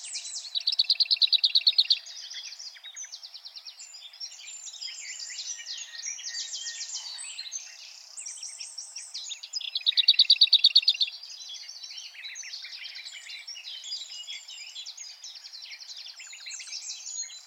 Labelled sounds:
Lesser Whitethroat (Curruca curruca)
- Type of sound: song